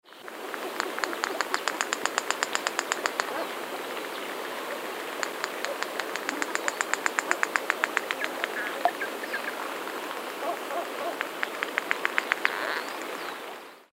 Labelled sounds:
Wren-like Rushbird (Phleocryptes melanops)
- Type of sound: song
- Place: La Verdosa, 25 de Mayo, Buenos Aires, Argentina
- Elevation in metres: 25
- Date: 2001-10-20